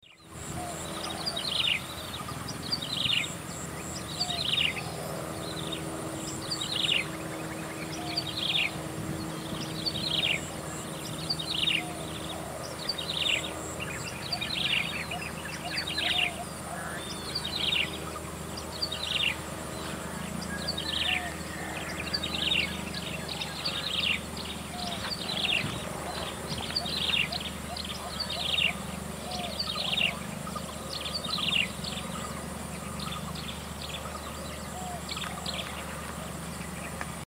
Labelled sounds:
Yellow-bellied Prinia (Prinia flaviventris)
- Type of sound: call
- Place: Sungai Serut, Kota Bengkulu, Bengkulu, Indonesia
- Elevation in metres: 10
- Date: 2018-05-14 08:11